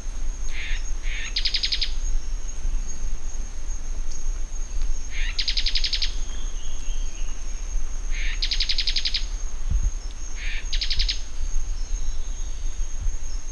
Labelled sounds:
Cinereous Antshrike (Thamnomanes caesius)
- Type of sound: call